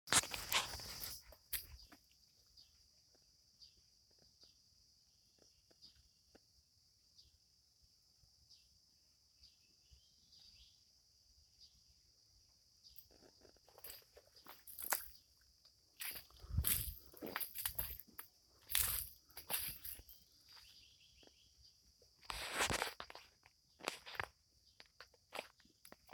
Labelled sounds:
Black-headed Cuckooshrike (Lalage melanoptera)
- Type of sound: call, song
- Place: Bistupur, Bardhaman, West Bengal, India
- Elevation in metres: 80
- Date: 2017-05-17 9:38